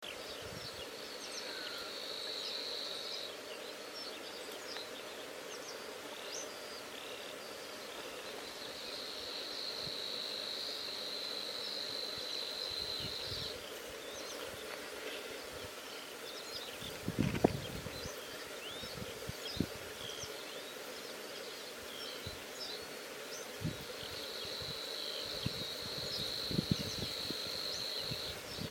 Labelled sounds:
Savi's Warbler (Locustella luscinioides)
- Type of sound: song
- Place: Sneum Digesø, Nationalpark Vadehavet, Esbjerg Municipality, Region Syddanmark, Denmark
- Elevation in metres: 0
- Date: 2010-06-17